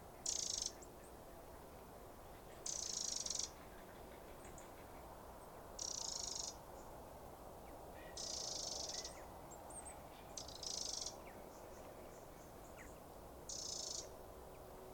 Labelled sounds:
Eurasian Wren (Troglodytes troglodytes)
- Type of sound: call